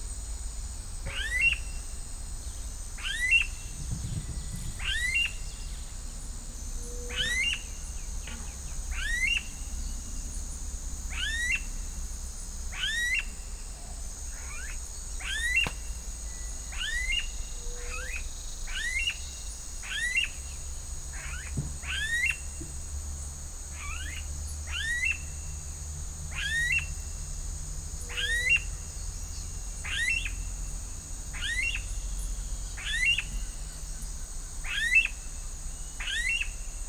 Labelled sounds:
Smooth-billed Ani (Crotophaga ani)
- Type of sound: song